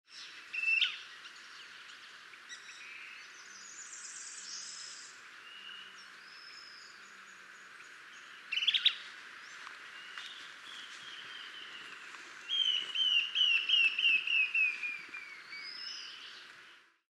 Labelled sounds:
Narrow-billed Woodcreeper (Lepidocolaptes angustirostris)
- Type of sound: call
- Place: Taco Pozo, Chaco, Argentina
- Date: 2013-10-22 09:00